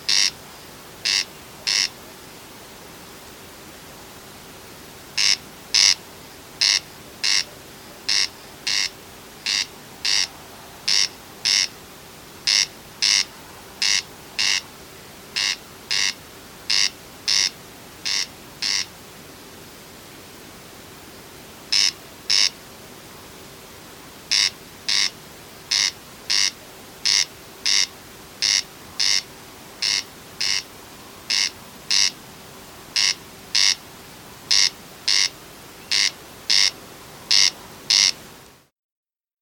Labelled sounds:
Corn Crake (Crex crex)
- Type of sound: song